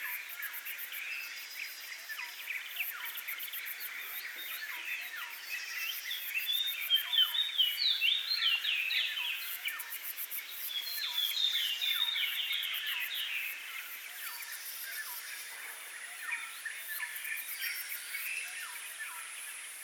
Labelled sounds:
Green White-eye (Zosterops stuhlmanni)
- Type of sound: song